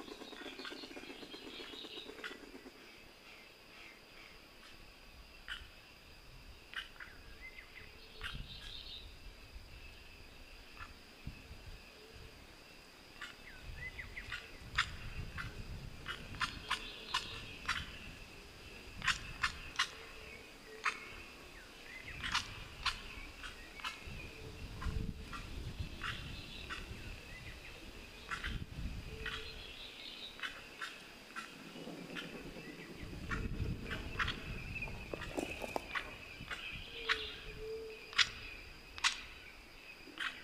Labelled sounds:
Crested Oropendola (Psarocolius decumanus)